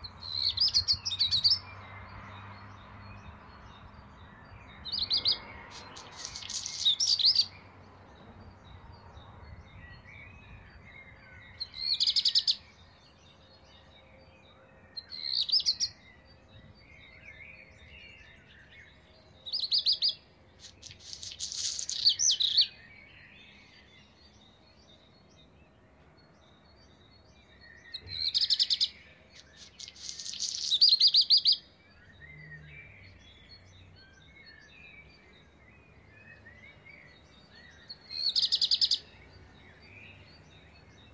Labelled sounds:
Black Redstart (Phoenicurus ochruros)
- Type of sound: song